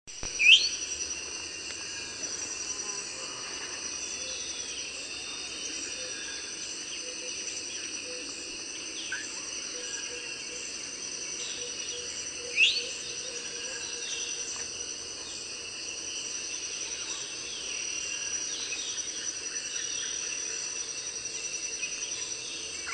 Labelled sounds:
Red-fronted Parrot (Poicephalus gulielmi)
- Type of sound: call, calls
- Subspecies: fantiensis
- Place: New Eddubiase Forest South entrance, Ghana
- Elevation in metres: 195
- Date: 2016-01-16 06:49